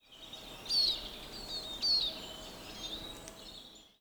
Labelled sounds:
Eurasian Siskin (Spinus spinus)
- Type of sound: flight call
- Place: Vaour, Tarn, Occitanie, France
- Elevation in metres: 440
- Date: 2017-03-11 11:20